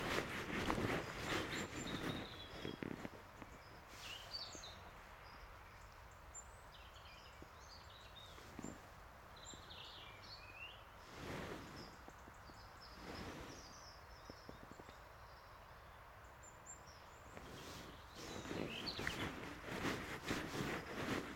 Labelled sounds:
Common Firecrest (Regulus ignicapilla)
- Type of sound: call
- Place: Great Britain (near Titchfield), Hampshire, England, United Kingdom
- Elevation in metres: 0
- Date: 2020-10-26 07:00